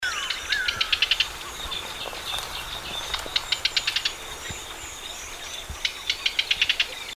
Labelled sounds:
Malagasy Brush Warbler (Nesillas typica)
- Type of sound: call
- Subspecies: typica
- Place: Mananara Lodge, Anjozorobe, Madagascar
- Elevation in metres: 1300
- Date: 2013-12-15 06:30